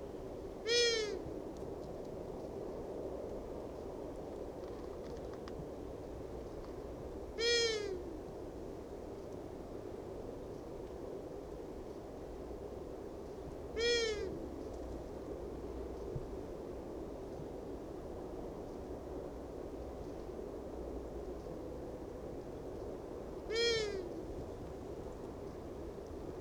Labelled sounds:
Long-eared Owl (Asio otus)
- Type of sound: song